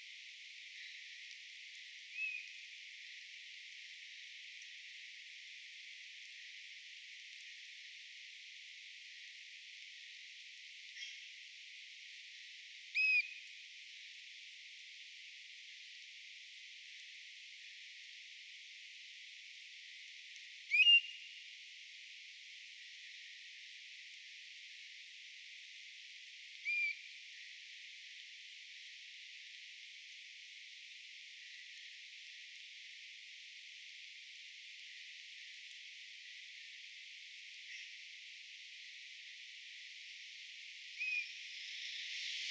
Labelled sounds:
European Golden Plover (Pluvialis apricaria)
- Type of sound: nocturnal flight call
- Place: Elorrio, Bizkaia., Spain
- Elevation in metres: 240
- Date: 2024-01-11 22:04